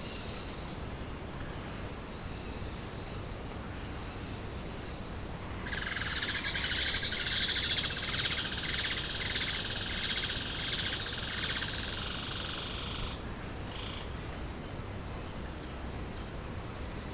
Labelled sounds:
Plain Softtail (Thripophaga fusciceps)
- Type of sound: song